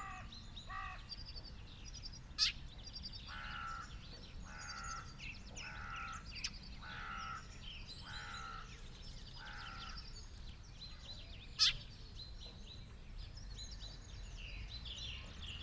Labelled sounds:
Eurasian Tree Sparrow (Passer montanus)
- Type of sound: call